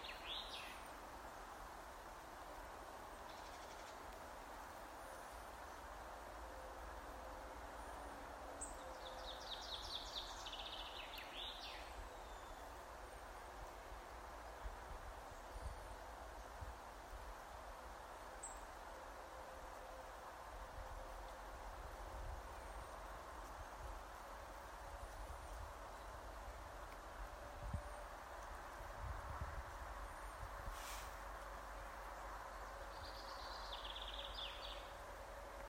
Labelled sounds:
Common Chaffinch (Fringilla coelebs)
- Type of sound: song